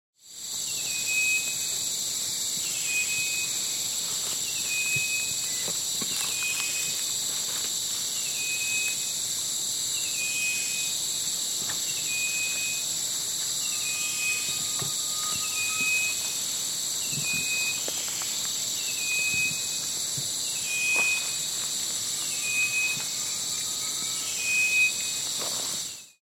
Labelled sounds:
Striped Wren-Babbler (Kenopia striata)
- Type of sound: song
- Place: Tabin Wildlife Preserve, Lahad Datu, Sabah, Malaysia
- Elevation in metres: 280
- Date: 2018-08-02 16:30
- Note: Bird calling in response to playback, approximately 1m above ground in dense foliage. Rolloff applied to highest and lowest frequencies